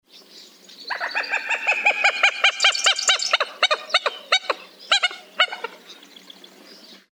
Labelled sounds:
Common Gallinule (Gallinula galeata)
- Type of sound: call
- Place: Baie-du-Febvre, Nicolet-Yamaska, Québec, Canada
- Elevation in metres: 10
- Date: 2016-06-04 07:23
- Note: One individual at water's edge. Habitat: freshwater marsh